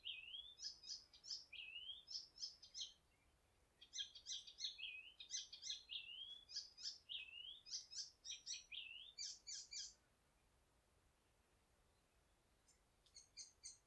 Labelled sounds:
Icterine Warbler (Hippolais icterina)
- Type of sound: song